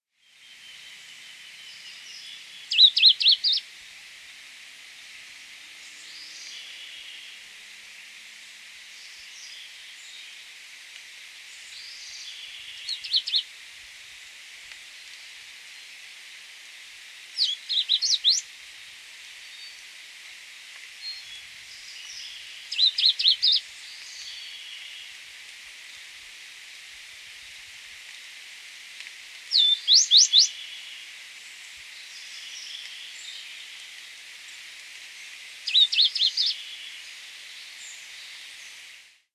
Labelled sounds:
Yellow-breasted Brushfinch (Atlapetes latinuchus)
- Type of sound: song
- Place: Abra Patricia road, San Martín, Peru
- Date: 2008-01-05 10:40
- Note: ID certainty 100%. (Archiv. tape 526 side A track 175 seq. A)